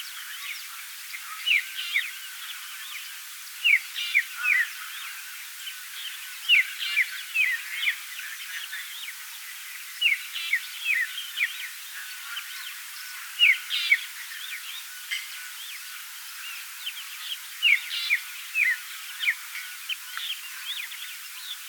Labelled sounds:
Fork-tailed Drongo (Dicrurus adsimilis)
- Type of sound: song